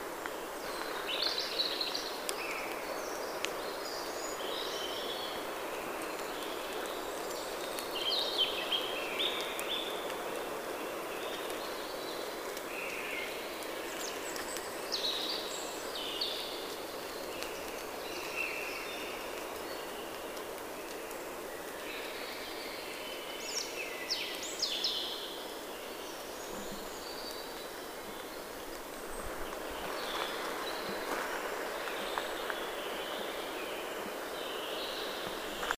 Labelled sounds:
Common Buzzard (Buteo buteo)